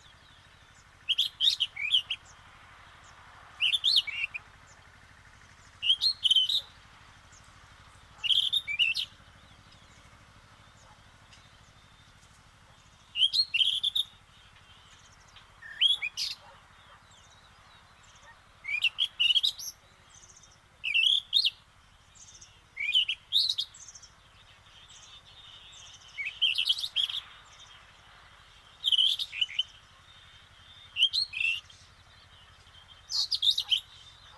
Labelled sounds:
Rufous-tailed Scrub Robin (Cercotrichas galactotes)
- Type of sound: song